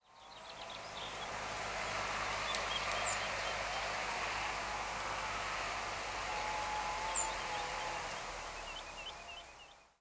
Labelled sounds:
Cirl Bunting (Emberiza cirlus)
- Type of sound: call
- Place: Sceautres, Ardèche, Auvergne-Rhône-Alpes, France
- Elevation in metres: 650
- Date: 2021-03-14 09:00